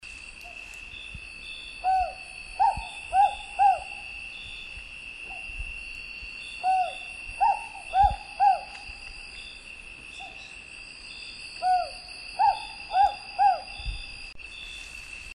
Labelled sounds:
Luzon Hawk-Owl (Ninox philippensis)
- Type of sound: call
- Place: Philippines Hamut Camp #2, Baliuag, Sierra Madre Mountains, Luzon, Philippines
- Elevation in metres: 1000
- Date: 2007-03-06